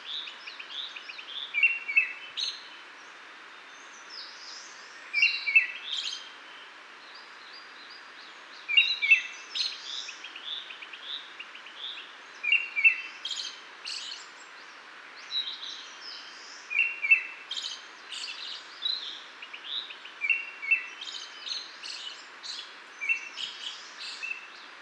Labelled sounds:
Brown-headed Thrush (Turdus chrysolaus)
- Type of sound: song